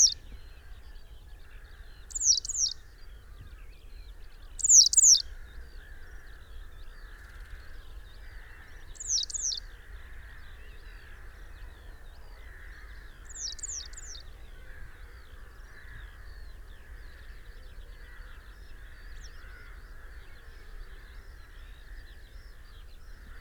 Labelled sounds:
Western Yellow Wagtail (Motacilla flava)
- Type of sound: call, flight call
- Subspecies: flavissima
- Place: Ryedale District (near West Heslerton), North Yorkshire, England, United Kingdom
- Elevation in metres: 160
- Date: 2018-05-09 06:01